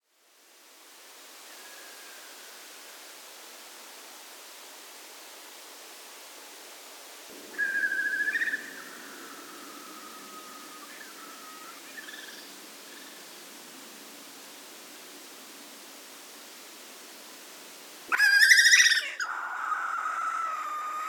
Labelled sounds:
Northern Hawk-Owl (Surnia ulula)
- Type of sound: alarm call, call, flight call, nocturnal flight call, song, subsong
- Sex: female, male
- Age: adult
- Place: Hansmyra, Straumsbukta, Norway
- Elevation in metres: 90
- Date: 2023-01-31 03:00
- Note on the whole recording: Blimp tied to birchtree, bird landing on the Dead wombat and not sure if it tried feeding or tearing apart. Recording compiles action during all afternoon and night close to nestbox and all the sounds are interactions going on during ab. 12 hours of recording. Red fox is barking in background, Tengmalms owls singing and calling in distance. -12C and Aurora borealis in the skies, no wind or snow